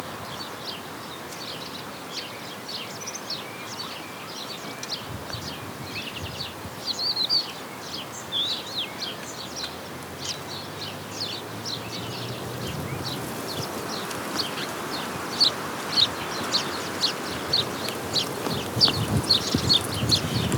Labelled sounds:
House Sparrow (Passer domesticus)
- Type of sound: call, song
- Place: Santa Maria (near Tavira), Tavira, Faro, Portugal
- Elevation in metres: 10
- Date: 2019-05-10 18:46